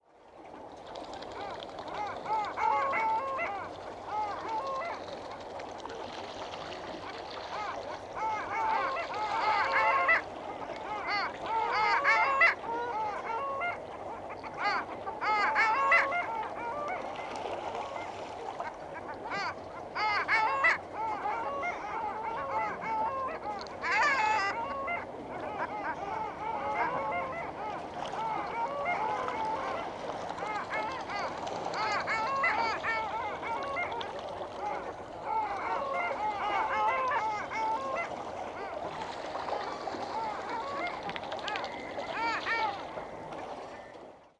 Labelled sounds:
Long-tailed Duck (Clangula hyemalis)
- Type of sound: song
- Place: Hel, Powiat pucki, Pomorskie, Poland
- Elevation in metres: 0
- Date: 2023-03-19 16:10